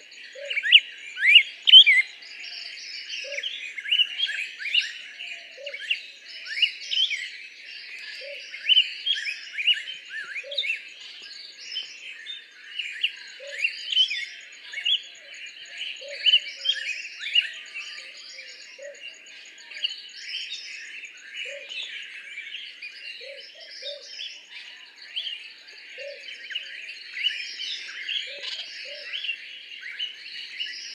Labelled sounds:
Yellow Grosbeak (Pheucticus chrysopeplus)
- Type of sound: song